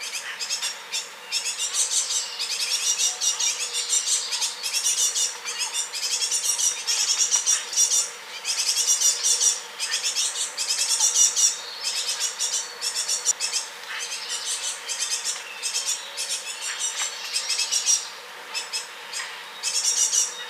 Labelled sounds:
Great Tit (Parus major)
- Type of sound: begging call
- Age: juvenile
- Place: Montpellier, Hérault, Occitanie, France
- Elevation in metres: 40
- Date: 2023-05-20 09:13
- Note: begging calls out of the nest